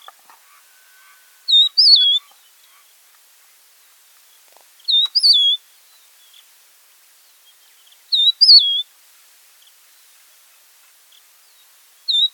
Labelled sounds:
Rufous-naped Lark (Mirafra africana)
- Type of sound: song
- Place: Potchefstroom, Southern DC, North West, South Africa
- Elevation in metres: 1400
- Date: 2018-10-27 05:00
- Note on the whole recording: Just some slight background recorder noise removed. Open, short grassland. Later on in clip Orange River Francolin is heard competing with the Lark. Eventually the Lark gives in. One occasionally hears the wing clapping of the Lark as well